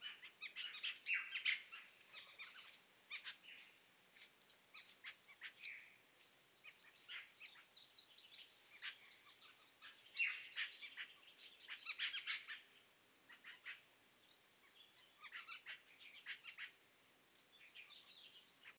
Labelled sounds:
Masked Laughingthrush (Pterorhinus perspicillatus)
- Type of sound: call